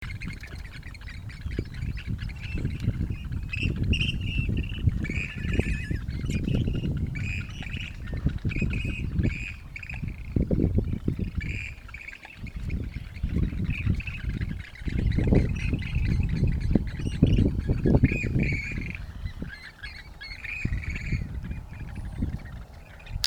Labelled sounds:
Western Grebe (Aechmophorus occidentalis)
- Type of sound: call
- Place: Timnath Reservoir, Larimer County, Colorado, United States
- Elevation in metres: 1600
- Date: 2015-05-31 14:30
- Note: Various calls from a breeding colony